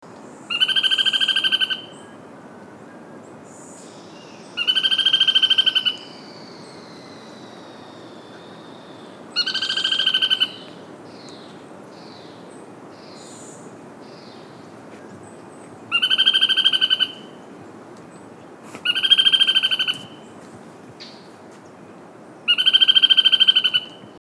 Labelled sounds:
Spillmann's Tapaculo (Scytalopus spillmanni)
- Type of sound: song
- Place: R. N. Rio Blanco, Caldas, Colombia
- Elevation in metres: 2600
- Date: 2007-12-30 16:00